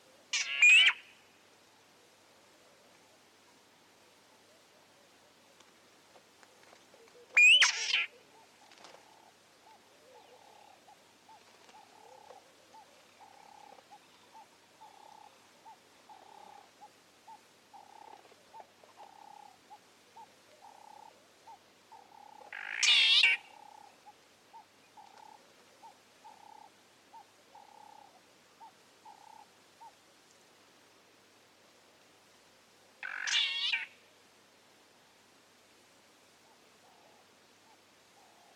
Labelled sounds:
Crimson-breasted Shrike (Laniarius atrococcineus)